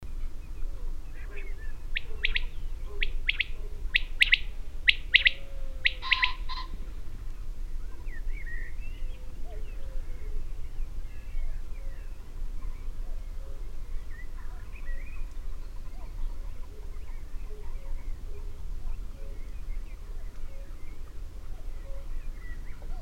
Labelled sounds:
Common Quail (Coturnix coturnix)
- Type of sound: call
- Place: Ryedale District (near Helperthorpe), North Yorkshire, England, United Kingdom
- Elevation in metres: 100
- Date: 2010-06-10 04:40